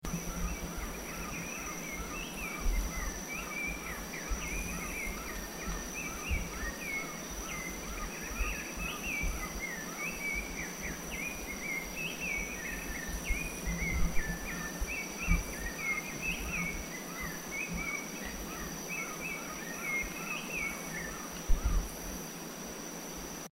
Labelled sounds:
Rufous-bellied Thrush (Turdus rufiventris)
- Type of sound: song
- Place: Monte Alegre, Telêmaco Borba, Paraná, Brazil
- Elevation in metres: 850
- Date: 2011-10-14 06:30
- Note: FNJV 29946 - Casa da Floresta